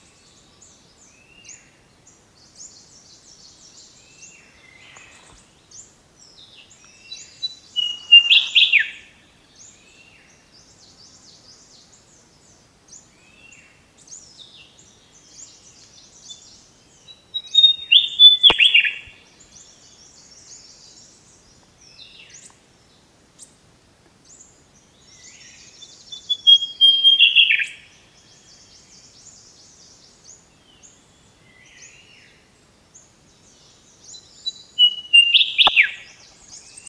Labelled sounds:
Grey-bellied Tesia (Tesia cyaniventer)
- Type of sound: song